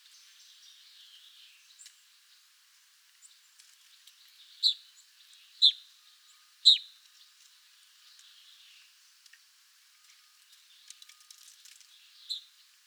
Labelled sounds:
Canyon Wren (Catherpes mexicanus)